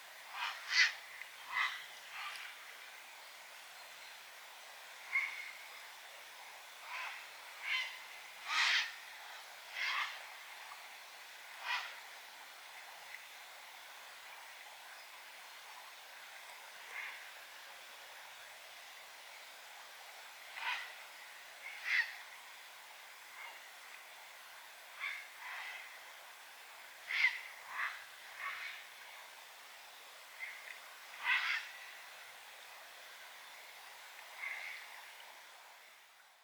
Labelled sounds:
Grey Heron (Ardea cinerea)
- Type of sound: flight call